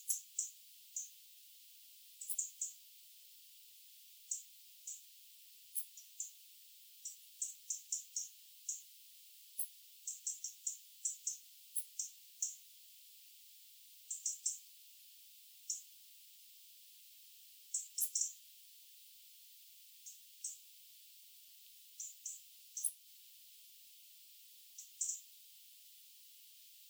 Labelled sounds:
European Robin (Erithacus rubecula)
- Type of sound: call